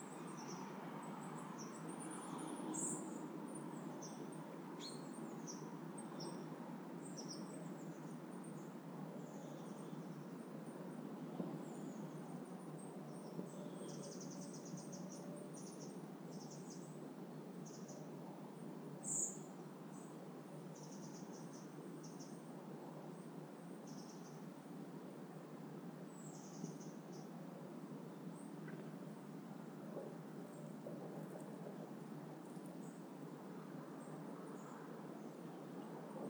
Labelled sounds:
Common Blackbird (Turdus merula)
- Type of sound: call